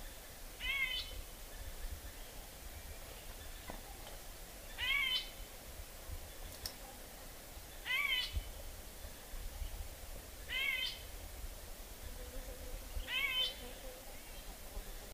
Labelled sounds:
Grey-eyed Bulbul (Iole propinqua)
- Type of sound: call